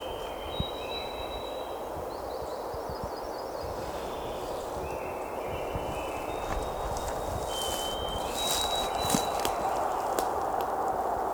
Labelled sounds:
White-throated Sparrow (Zonotrichia albicollis)